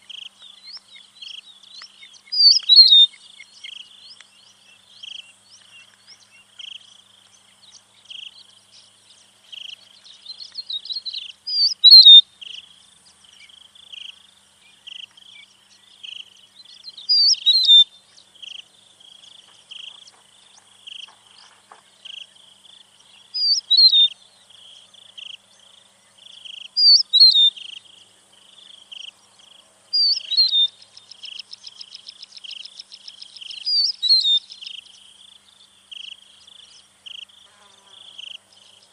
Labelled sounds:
Rufous-naped Lark (Mirafra africana)
- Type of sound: song